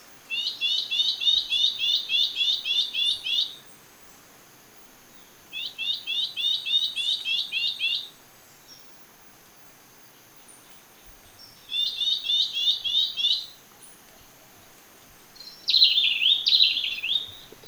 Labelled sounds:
Rufous-naped Greenlet (Pachysylvia semibrunnea)